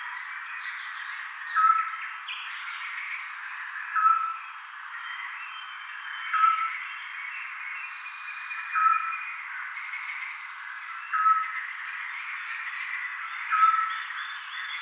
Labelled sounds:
Eurasian Scops Owl (Otus scops)
- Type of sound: song